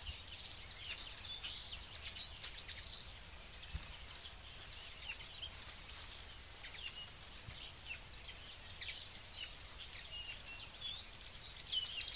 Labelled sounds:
Common Linnet (Linaria cannabina)